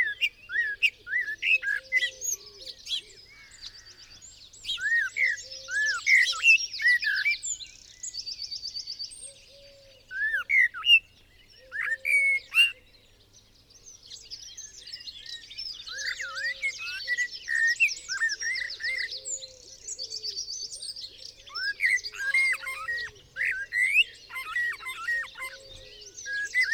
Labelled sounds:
Common Blackbird (Turdus merula)